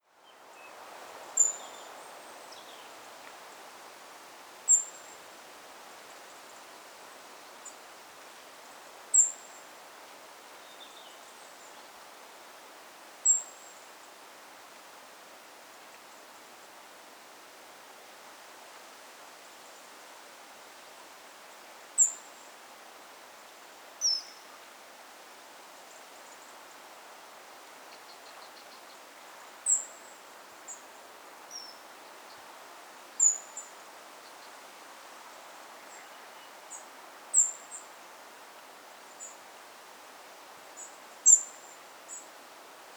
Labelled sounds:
European Robin (Erithacus rubecula)
- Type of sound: call
- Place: Port-la-Nouvelle, Aude, Languedoc-Roussillon, France
- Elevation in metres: 0
- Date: 2015-11-08 13:00